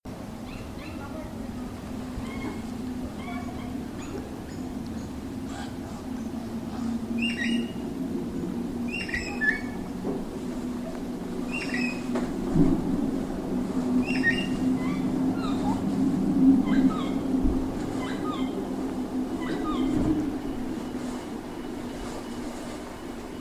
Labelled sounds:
Belford's Melidectes (Melidectes belfordi)
- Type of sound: call
- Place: Kumul Lodge, Enga province, Papua New Guinea
- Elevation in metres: 2800
- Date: 2014-04-18 07:00